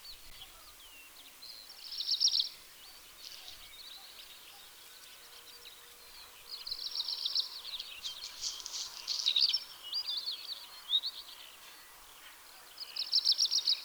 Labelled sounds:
Black Redstart (Phoenicurus ochruros)
- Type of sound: song